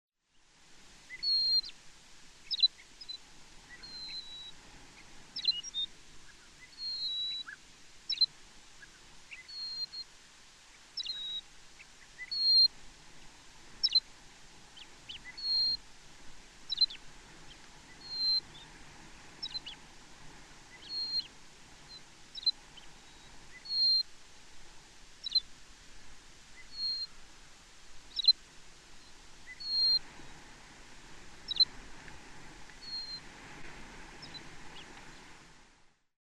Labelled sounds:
Black-crowned Sparrow-Lark (Eremopterix nigriceps)
- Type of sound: flight call, song
- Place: Dhofar Governorate, Oman
- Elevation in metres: 260
- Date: 2023-01-29 08:30